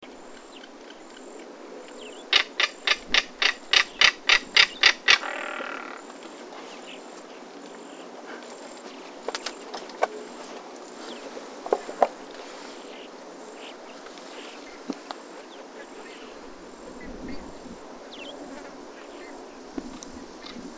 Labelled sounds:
Crested Caracara (Caracara plancus)
- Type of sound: song
- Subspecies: plancus
- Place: Três Lagoas, Mato Grosso do Sul, Brazil
- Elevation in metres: 320
- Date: 2016-10-21 07:00